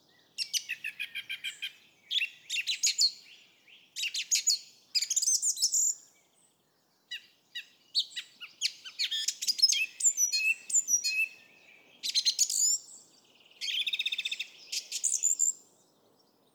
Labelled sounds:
Song Thrush (Turdus philomelos)
- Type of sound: song